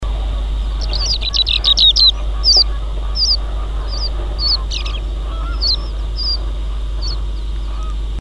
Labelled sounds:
Sand Lark (Alaudala raytal)
- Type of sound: song
- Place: Jamnagar, Gujarat, India
- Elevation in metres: 0
- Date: 2013-02-13 12:00